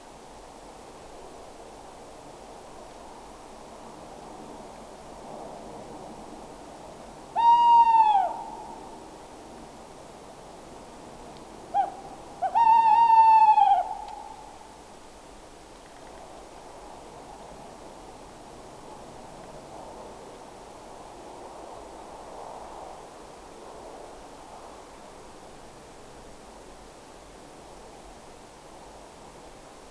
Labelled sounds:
Tawny Owl (Strix aluco)